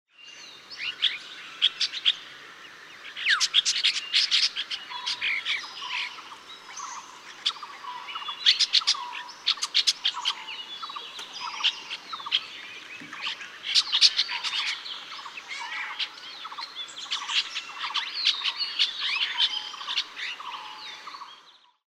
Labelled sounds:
Chestnut-tailed Starling (Sturnia malabarica)
- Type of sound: call
- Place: Mohan area, Corbett NP buffer zone, Uttarakhand, India
- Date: 2019-04-09 06:45